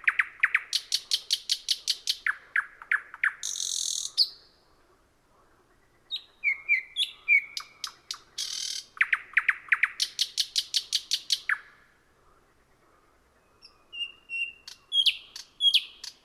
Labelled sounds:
Thrush Nightingale (Luscinia luscinia)
- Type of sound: song